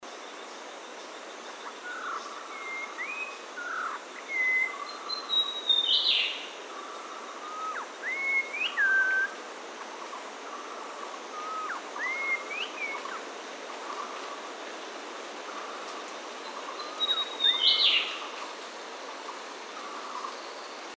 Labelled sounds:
Grey-bellied Tesia (Tesia cyaniventer)
- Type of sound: call
- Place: Ta Nung Valley Da Lat, Lam Dong, Vietnam
- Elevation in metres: 1200
- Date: 2013-03-07 09:43
- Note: Same individual as XC201728